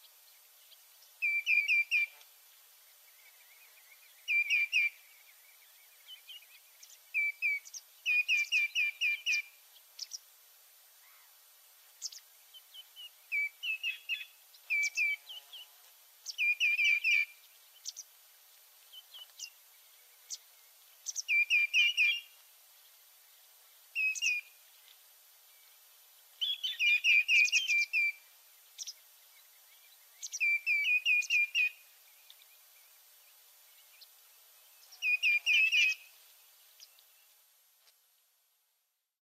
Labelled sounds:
Common Greenshank (Tringa nebularia)
- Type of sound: call